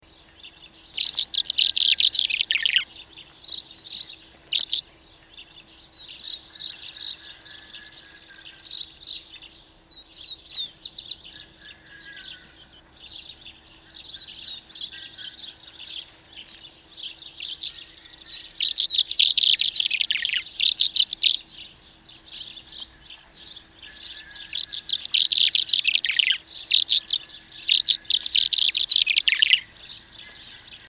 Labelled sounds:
Chilean Swallow (Tachycineta leucopyga)
- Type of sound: song
- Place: Puerto Natales, XII Region, Chile
- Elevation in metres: 0
- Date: 2012-11-16 06:30
- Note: natural vocalization; song from a bird perched on a wire next to a house not far from the waterfront